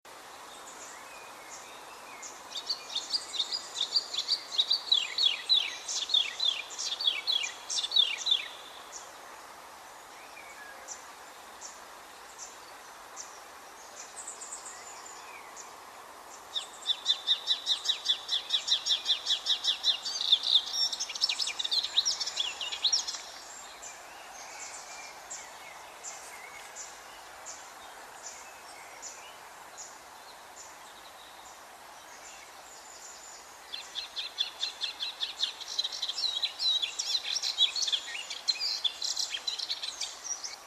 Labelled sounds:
Melodious Warbler (Hippolais polyglotta)
- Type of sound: imitation, song
- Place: Sete Fontes, São Victor (near Braga) Braga, Portugal
- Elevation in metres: 220
- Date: 2020-05-20 13:32